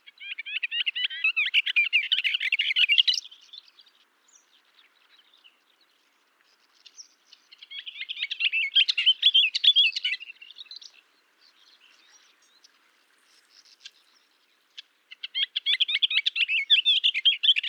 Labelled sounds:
Booted Warbler (Iduna caligata)